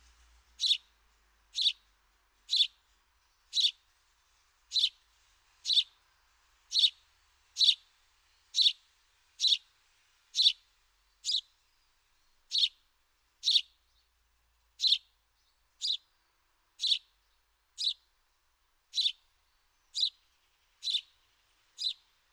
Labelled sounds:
House Sparrow (Passer domesticus)
- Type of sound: song
- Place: San Cristóbal De Las Casas, San Cristóbal de las Casas, Chiapas, Mexico
- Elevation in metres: 2100
- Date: 2013-08-07 14:04